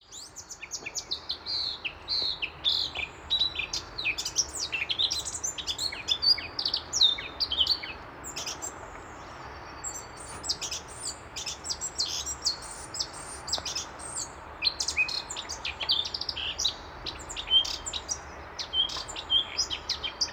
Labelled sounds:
Eurasian Blackcap (Sylvia atricapilla)
- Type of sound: song
- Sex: male
- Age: adult
- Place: Herrenberg, near Stuttgart, Baden-Württemberg, Germany
- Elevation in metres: 480
- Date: 2023-04-08 09:19
- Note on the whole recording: As often in early Spring, Eurasian blackcaps do sing an extended first part (warble / Vorgesang) of their usual two-part song. Here, the bird does not present a typical second part at all and sings for almost 60 s just the warble or a mixture of both types. These long warble songs are the reason for the common mistake to misidentify this kind of song as that of the Garden warbler